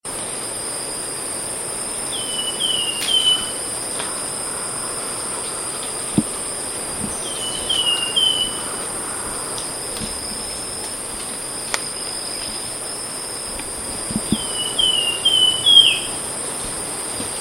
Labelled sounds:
Javan Fulvetta (Alcippe pyrrhoptera)
- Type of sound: song
- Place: Gede Pangrango National Park, West Java Province, Java, Indonesia
- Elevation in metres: 1700
- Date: 2015-03-20 15:00